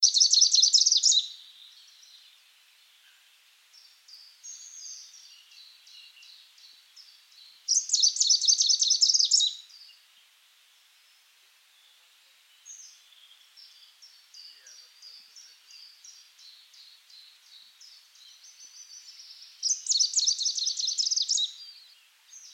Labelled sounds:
Greenish Warbler (Phylloscopus trochiloides)
- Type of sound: song
- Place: Bütgenbach, Liège, Wallonie, Belgium
- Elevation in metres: 550
- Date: 2017-06-05 09:30